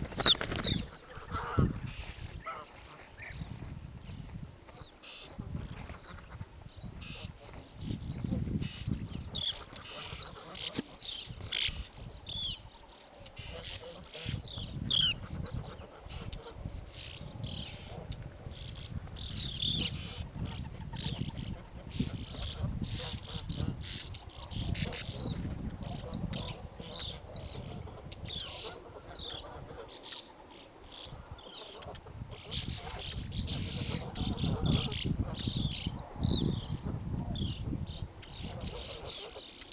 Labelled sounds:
Sand Martin (Riparia riparia)
- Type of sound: flight call